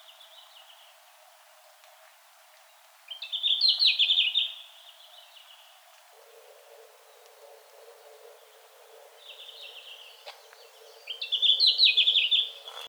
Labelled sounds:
Red-flanked Bluetail (Tarsiger cyanurus)